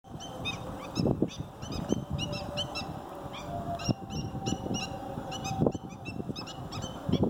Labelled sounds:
Black-winged Stilt (Himantopus himantopus)
- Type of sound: call
- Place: Yamai talav, pandharpur, Maharashtra, India
- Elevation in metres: 460
- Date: 2019-09-07 18:00